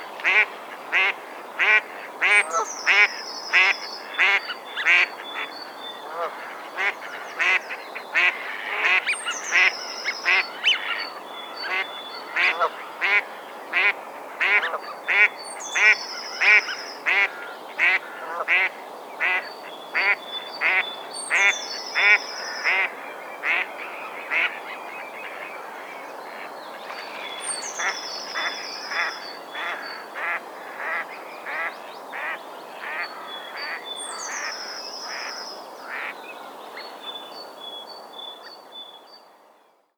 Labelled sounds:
Mallard (Anas platyrhynchos)
- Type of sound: call